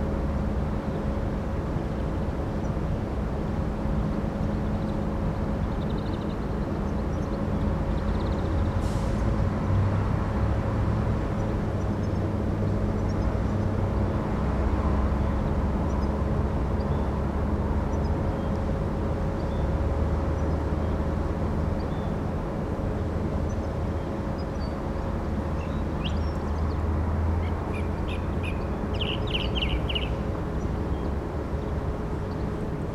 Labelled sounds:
Song Thrush (Turdus philomelos)
- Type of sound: song